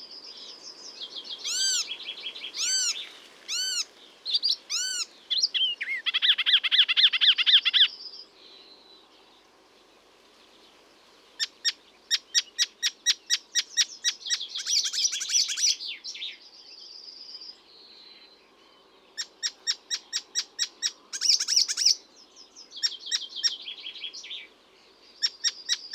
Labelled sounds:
Icterine Warbler (Hippolais icterina)
- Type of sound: song